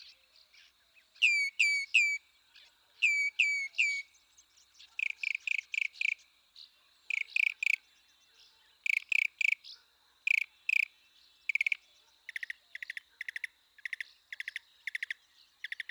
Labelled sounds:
Northern Mockingbird (Mimus polyglottos)